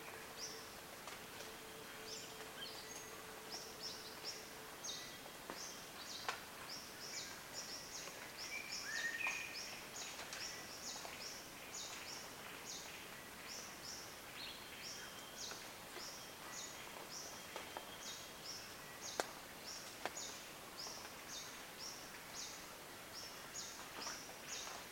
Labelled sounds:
White-tailed Crested Flycatcher (Elminia albonotata)
- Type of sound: call
- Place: Dibililo camp, Mafwemiro forest, Mpwapwa, Dodoma Region, Tanzania
- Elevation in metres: 1972
- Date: 2019-06-24 07:19